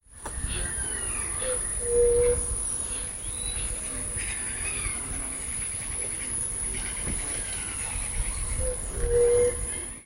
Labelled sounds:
White-tipped Dove (Leptotila verreauxi)
- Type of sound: song
- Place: Los Frailes, Mérida, Venezuela
- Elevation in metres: 3500
- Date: 2012-11-05 00:00